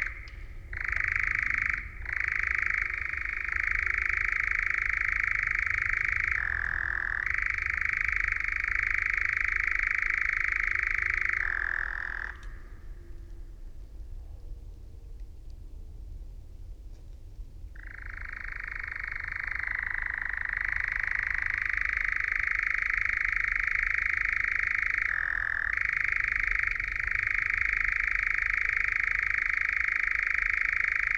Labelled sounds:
European Nightjar (Caprimulgus europaeus)
- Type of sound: song